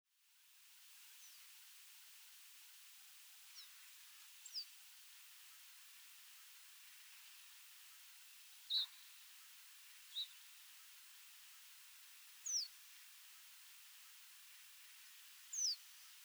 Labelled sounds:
Common Reed Bunting (Emberiza schoeniclus)
- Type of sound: call, flight call
- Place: Groesbeek, Groesbeek, Gelderland, Netherlands
- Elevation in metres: 20
- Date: 2013-10-12 09:00